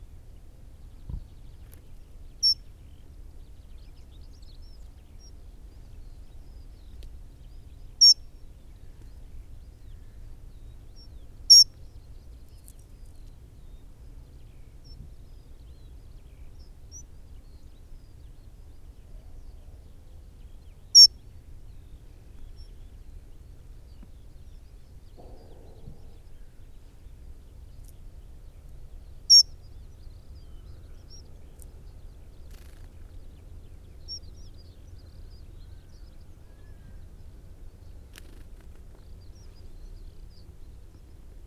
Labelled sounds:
Dunnock (Prunella modularis)
- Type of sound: call
- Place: Ryedale District (near Helperthorpe), North Yorkshire, England, United Kingdom
- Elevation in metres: 80
- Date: 2013-03-02 07:34